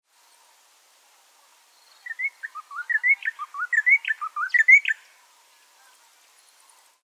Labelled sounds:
White-browed Robin-Chat (Cossypha heuglini)
- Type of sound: song
- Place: East part of Queen Elizabeth National Park, Uganda
- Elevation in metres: 950
- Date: 2015-03-03 09:00
- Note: Singing briefly from a small tree. Habitat: accacia savanna